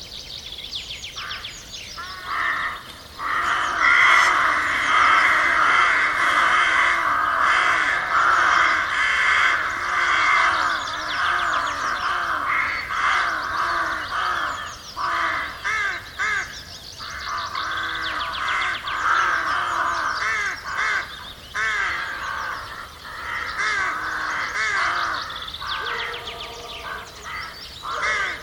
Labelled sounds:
Rook (Corvus frugilegus)
- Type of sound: call